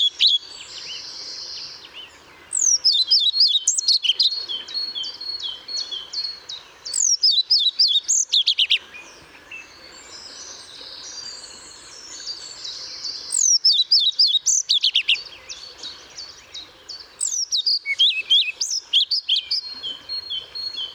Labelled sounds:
European Pied Flycatcher (Ficedula hypoleuca)
- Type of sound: song